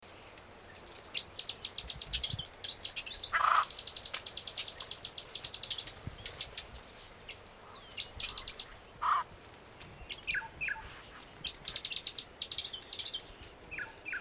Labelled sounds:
Red-chested Sunbird (Cinnyris erythrocercus)
- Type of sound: song
- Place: Lake Kanyaboli, Siaya, Kenya
- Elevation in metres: 1100
- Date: 2020-03-04 09:00